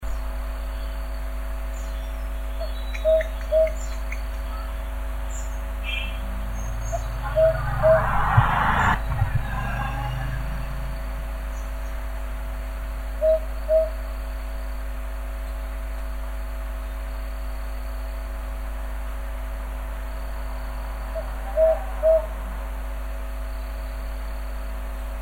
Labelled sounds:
Sunda Cuckoo (Cuculus lepidus)
- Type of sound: song
- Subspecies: lepidus
- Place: Poco Ranaka, Manggarai Timur, Nusa Tenggara Timur, Indonesia
- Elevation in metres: 1500
- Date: 2015-06-26 16:30